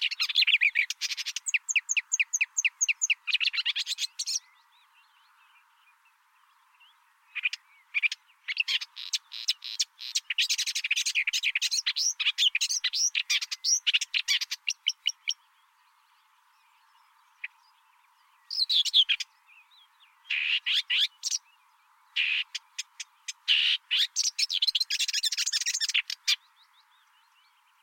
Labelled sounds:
Marsh Warbler (Acrocephalus palustris)
- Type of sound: song